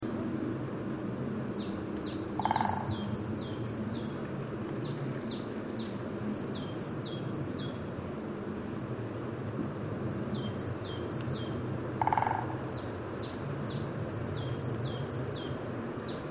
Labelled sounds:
Great Spotted Woodpecker (Dendrocopos major)
- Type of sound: drumming
- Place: Chamrousse, Isère, Auvergne-Rhône-Alpes, France
- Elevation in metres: 1700
- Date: 2018-12-31 08:00